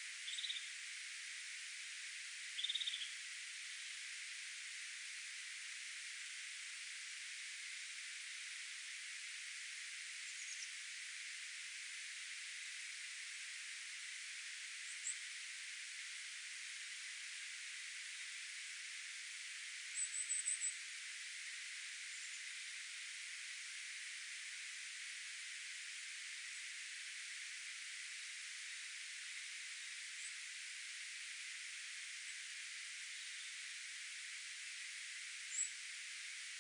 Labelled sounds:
European Crested Tit (Lophophanes cristatus)
- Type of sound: song